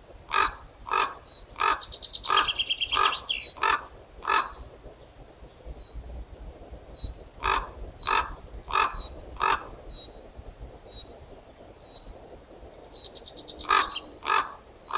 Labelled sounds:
Northern Raven (Corvus corax)
- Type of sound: call